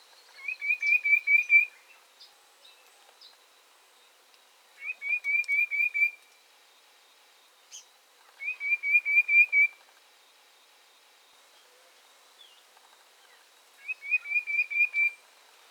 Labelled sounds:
Grey-capped Warbler (Eminia lepida)
- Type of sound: song
- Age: adult
- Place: Naibor Camp, Talek River, Mara, Narok County, Kenya
- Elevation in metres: 1500
- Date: 2020-08-05 08:30
- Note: Bird singing in riverine bush and woodland. Recording extracted from camera video. High pass filter applied to reduce camera noise